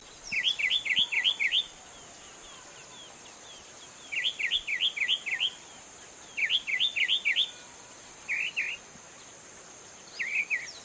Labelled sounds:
Tropical Mockingbird (Mimus gilvus)
- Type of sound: song
- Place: Puerto Morazán, Departamento de Chinandega, Nicaragua
- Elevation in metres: 0
- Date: 2017-09-12 07:00